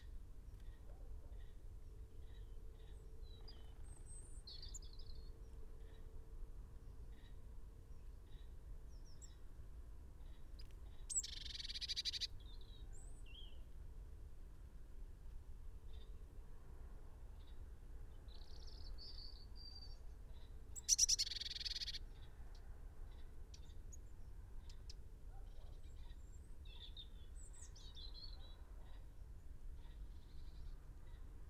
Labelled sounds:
Eurasian Blue Tit (Cyanistes caeruleus)
- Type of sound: call